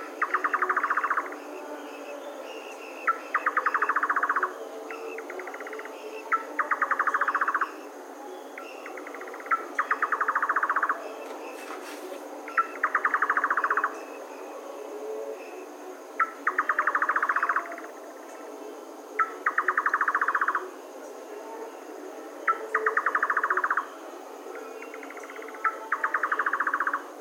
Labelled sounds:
Madagascar Nightjar (Caprimulgus madagascariensis)
- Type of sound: song